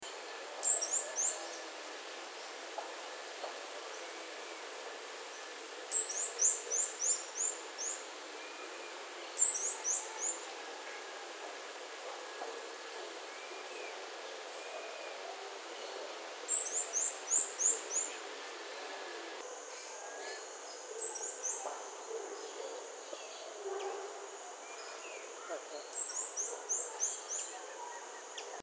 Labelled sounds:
White-chinned Sapphire (Chlorestes cyanus)
- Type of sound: song
- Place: Bellavista, San Martin, Peru
- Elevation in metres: 900
- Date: 2013-09-20 13:19